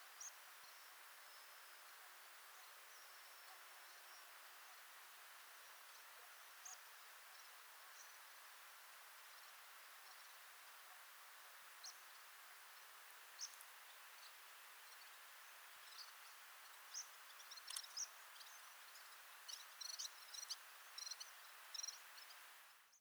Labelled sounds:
Red-fronted Serin (Serinus pusillus)